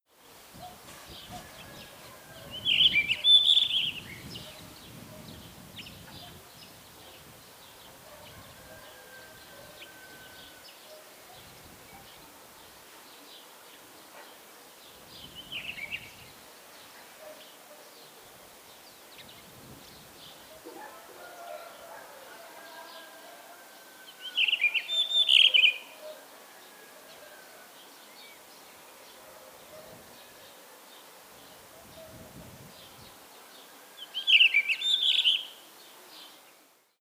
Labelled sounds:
Blue Rock Thrush (Monticola solitarius)
- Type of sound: song
- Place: Tierra de Barros (near Hornachos), Badajoz, Extremadura, Spain
- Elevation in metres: 550
- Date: 2020-03-17 18:00